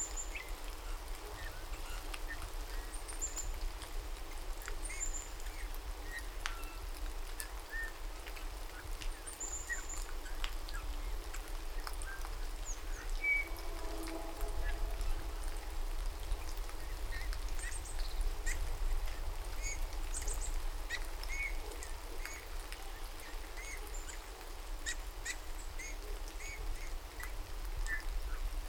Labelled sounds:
Eurasian Bullfinch (Pyrrhula pyrrhula)
- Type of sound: song